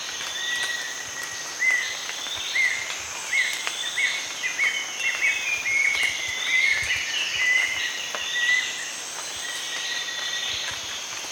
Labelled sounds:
Banded Kingfisher (Lacedo pulchella)
- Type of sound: song
- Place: Danum Valley Field Centre, Danum Valley, Sabah, Borneo, Malaysia
- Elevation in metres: 600
- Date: 2009-07-23 08:33
- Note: any comments are very welcome!